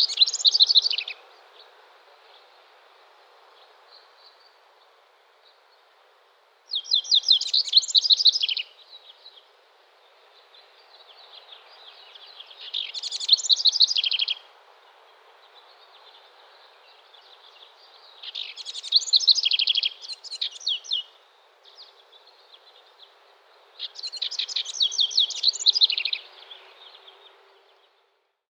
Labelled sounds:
House Wren (Troglodytes aedon)
- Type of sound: song